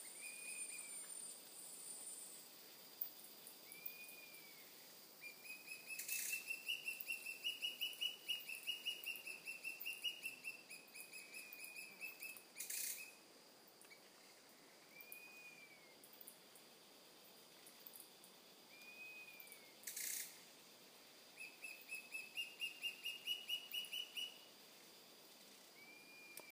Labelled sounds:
Tiny Hawk (Accipiter superciliosus)